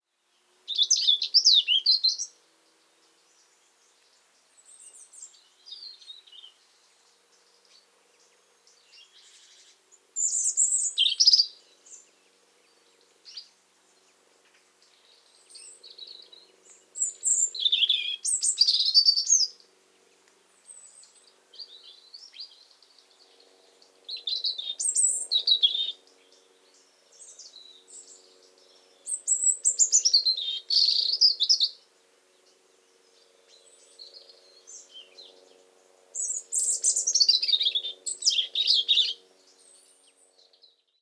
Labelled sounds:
European Robin (Erithacus rubecula)
- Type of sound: song
- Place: Cordes-sur-Ciel, Tarn, Occitanie, France
- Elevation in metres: 180
- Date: 2016-10-09 11:50